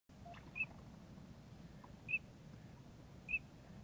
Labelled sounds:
Eurasian Teal (Anas crecca)
- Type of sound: call
- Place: Brandenburg (near Storkow (Mark)), Brandenburg, Germany
- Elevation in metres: 30
- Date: 2017-04-01 05:03